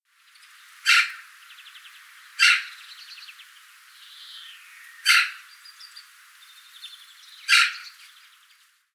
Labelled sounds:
Eurasian Magpie (Pica pica)
- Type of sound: call
- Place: Heide-Ruesdorf, Dithmarschen, Schleswig-Holstein, Germany
- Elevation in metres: 7
- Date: 2011-02-20